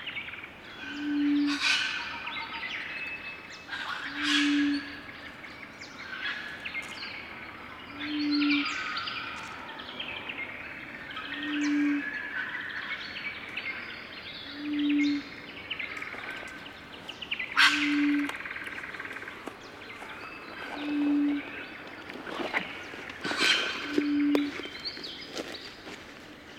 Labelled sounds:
Common Bronzewing (Phaps chalcoptera)
- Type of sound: call